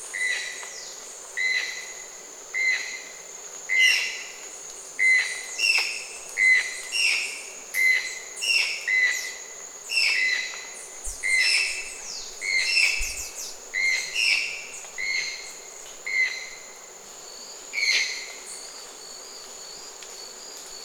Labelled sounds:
Channel-billed Toucan (Ramphastos vitellinus)